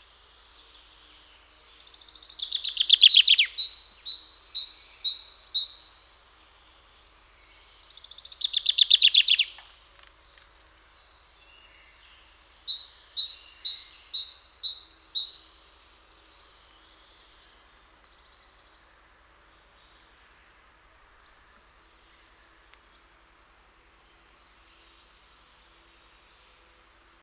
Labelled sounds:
Common Chaffinch (Fringilla coelebs)
- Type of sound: song